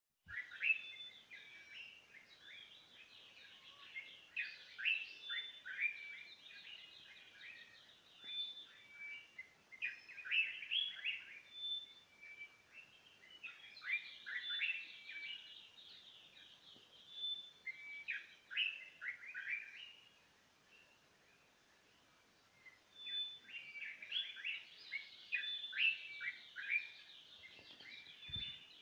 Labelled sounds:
Dark-capped Bulbul (Pycnonotus tricolor)
- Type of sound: call, song
- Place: Rubondo island NP, Tanzania
- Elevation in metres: 1300
- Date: 2019-06-19 06:40